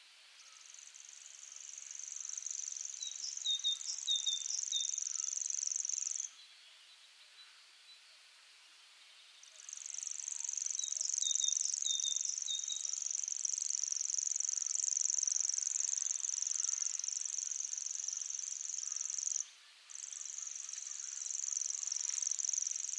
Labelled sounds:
Common Grasshopper Warbler (Locustella naevia)
- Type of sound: song
- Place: Feltre, Belluno, Veneto, Italy
- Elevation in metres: 220
- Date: 2015-05-02 11:00